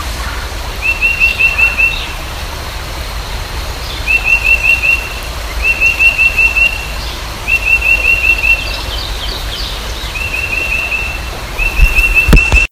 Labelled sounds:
Tufted Titmouse (Baeolophus bicolor)
- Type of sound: song
- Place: Schermerhorn Park, Galena, Cherokee County, Kansas, United States
- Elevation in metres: 260
- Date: 2017-05-05 19:30
- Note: Amplification used in Audacity